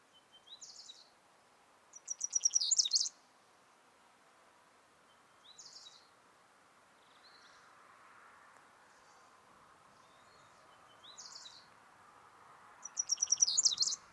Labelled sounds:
Cinnamon-breasted Bunting (Emberiza tahapisi)
- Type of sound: song
- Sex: male
- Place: Salalah, Dhofar Governorate, Oman
- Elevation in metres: 70
- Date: 2023-10-29 11:00
- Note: Two birds responding each other. The song of the bird in background (not seen) is shorter than the male singing in front of the sound recording. HPF 750 Hz, -6 dB to reduce the noise of the car at the end of the record